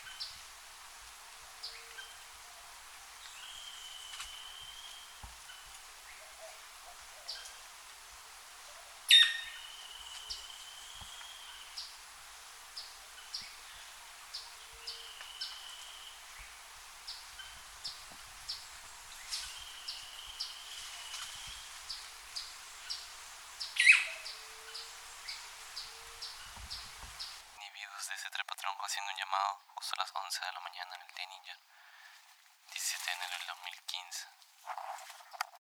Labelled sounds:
Ivory-billed Woodcreeper (Xiphorhynchus flavigaster)
- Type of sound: call